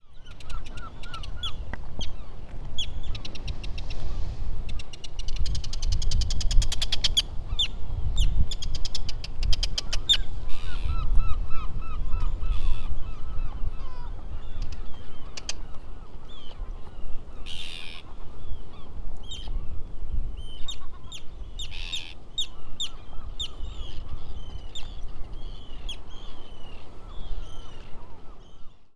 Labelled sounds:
Arctic Tern (Sterna paradisaea)
- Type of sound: alarm call, flight call
- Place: Isle of May, Fife, Scotland, United Kingdom
- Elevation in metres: 10
- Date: 2016-05-31 09:00